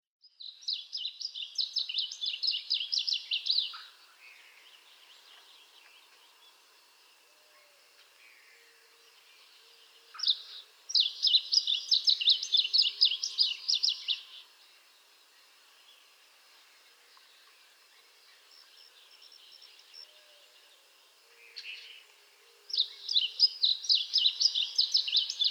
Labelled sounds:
Varied Bunting (Passerina versicolor)
- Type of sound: dawn song
- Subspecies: dickeyae
- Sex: male
- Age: adult
- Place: Guadalupe Canyon, Peloncillo Mountains, Cochise County, Arizona, United States
- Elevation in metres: 1200
- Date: 2020-08-06 05:06
- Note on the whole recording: not seen; song at dawn